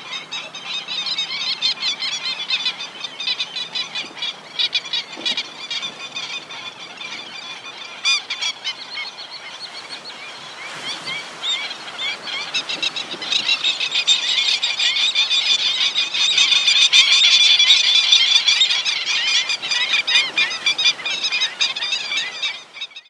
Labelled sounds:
Black-winged Stilt (Himantopus himantopus)